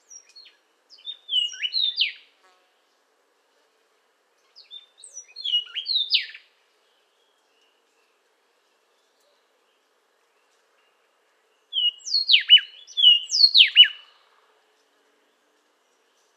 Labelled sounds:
Happy Wren (Pheugopedius felix)
- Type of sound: song